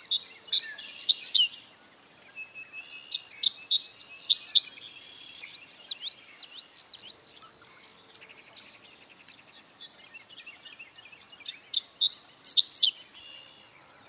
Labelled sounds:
Dickcissel (Spiza americana)
- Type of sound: song